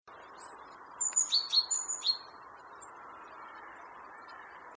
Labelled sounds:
Common Chaffinch (Fringilla coelebs)
- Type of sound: call
- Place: Margem do Rio Minho, Vila Nova de Cerveira, Viana do Castelo, Portugal
- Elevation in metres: 0
- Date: 2019-02-02 12:16